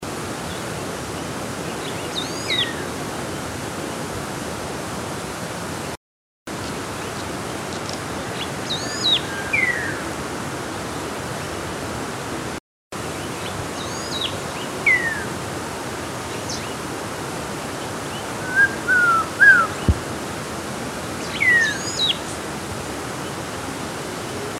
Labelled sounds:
Black-cowled Saltator (Saltator nigriceps)
- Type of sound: song
- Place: Loja: Bosque de Hanne, 2 km WSW Utuana, Ecuador
- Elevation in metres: 2500
- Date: 2000-04-21